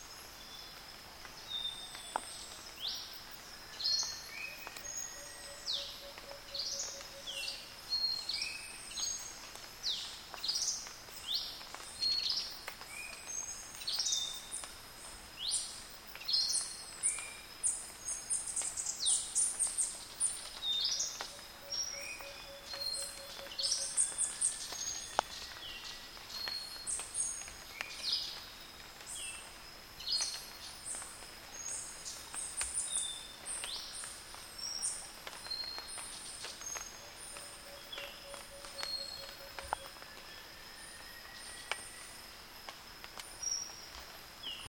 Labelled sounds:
Olive-backed Flowerpecker (Prionochilus olivaceus)
- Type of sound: call